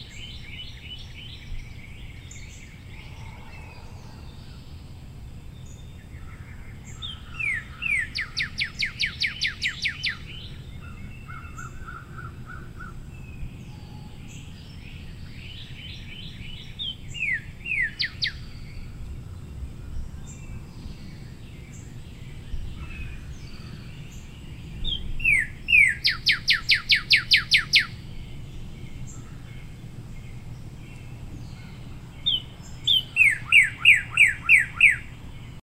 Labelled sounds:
Northern Cardinal (Cardinalis cardinalis)
- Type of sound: song